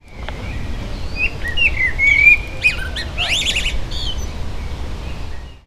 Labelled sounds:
Common Blackbird (Turdus merula)
- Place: Amsterdam, Netherlands
- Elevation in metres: 5
- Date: 2010-05-29